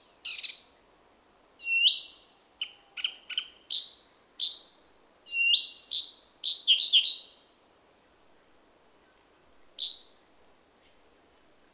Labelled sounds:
Blyth's Reed Warbler (Acrocephalus dumetorum)